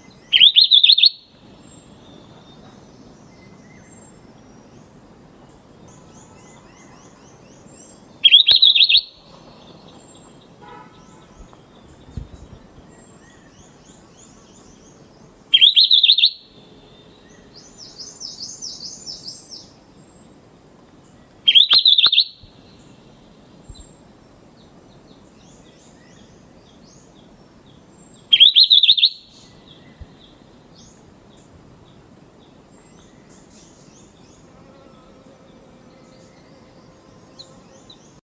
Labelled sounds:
Mishmi Wren-Babbler (Spelaeornis badeigularis)
- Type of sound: song